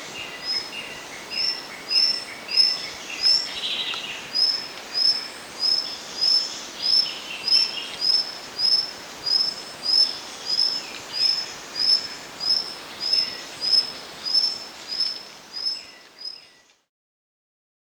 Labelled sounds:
Palawan Flycatcher (Ficedula platenae)
- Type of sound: song